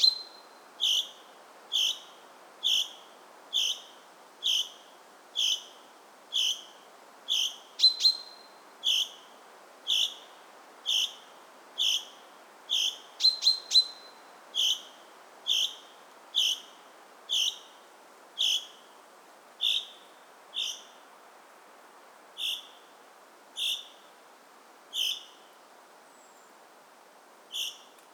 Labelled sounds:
Common Chaffinch (Fringilla coelebs)